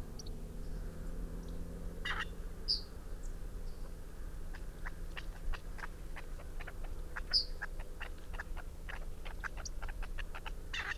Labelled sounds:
Grey Partridge (Perdix perdix)
- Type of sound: call
- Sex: female, male
- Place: Ryedale District (near Helperthorpe), North Yorkshire, England, United Kingdom
- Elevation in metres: 80
- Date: 2012-11-04 07:24
- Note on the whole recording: Grey partridge call ... not filtered ... parabolic ... traffic noise